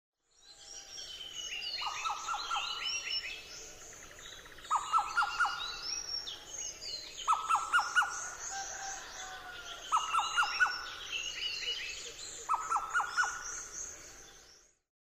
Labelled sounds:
Madagascar Cuckoo (Cuculus rochii)
- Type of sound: song
- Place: Ifaty spiny forest, Toliara, Madagascar
- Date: 2012-10-17 05:30